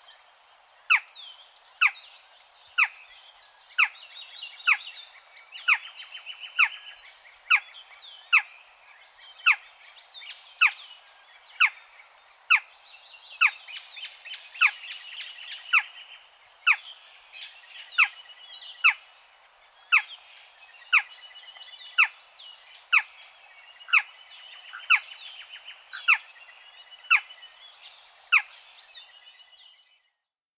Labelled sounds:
Junin Tapaculo (Scytalopus gettyae)
- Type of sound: song